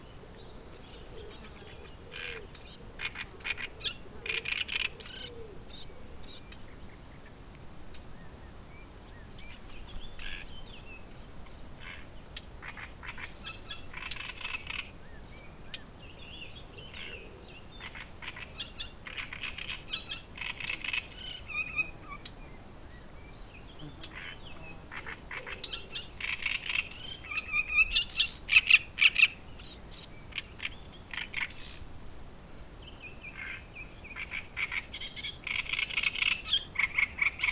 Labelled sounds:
Great Reed Warbler (Acrocephalus arundinaceus)
- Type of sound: song
- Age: adult
- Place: Kosd, Vác District, Pest County, Hungary
- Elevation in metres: 140
- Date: 2014-06-08 07:30
- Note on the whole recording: Not modified. No exact coordinates. The Marsh Warbler made the "chat" and "zhree" calls